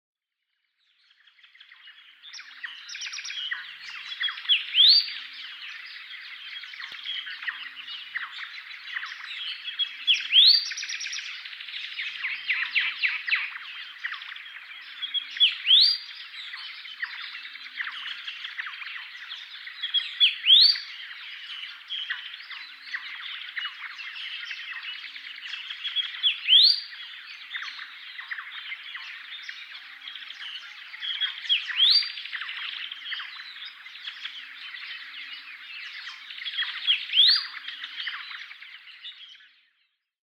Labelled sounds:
Southern Scrub Robin (Drymodes brunneopygia)
- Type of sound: song
- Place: Irymple, New South Wales, Australia
- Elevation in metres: 190
- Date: 2013-10-10 09:30